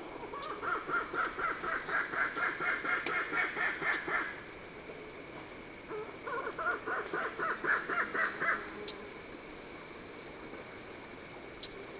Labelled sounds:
Invisible Rail (Habroptila wallacii)
- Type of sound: song